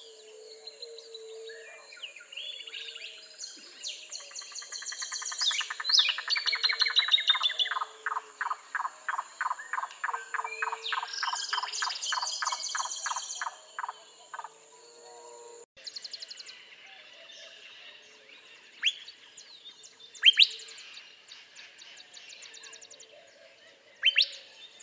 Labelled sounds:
Yellow-billed Cuckoo (Coccyzus americanus)
- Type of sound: call